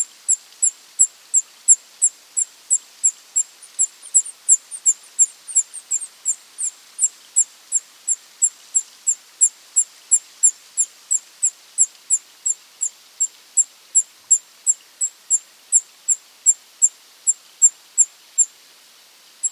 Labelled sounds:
Masked Mountain Tanager (Tephrophilus wetmorei)
- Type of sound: song?